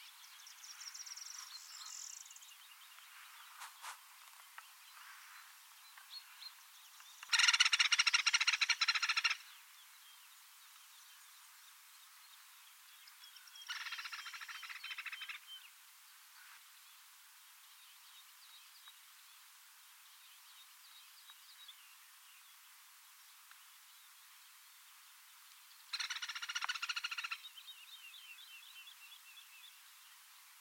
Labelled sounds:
Great Spotted Cuckoo (Clamator glandarius)
- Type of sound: flight call